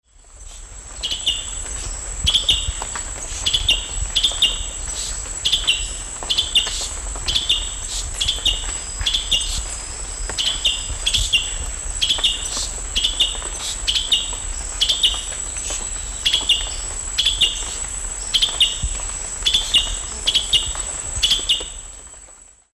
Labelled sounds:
Stripe-throated Wren (Cantorchilus leucopogon)
- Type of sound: call, excited calls
- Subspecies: leucopogon
- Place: Esmeraldas: Playa de Oro, village and vicinity, Río Santiago, Ecuador
- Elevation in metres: 60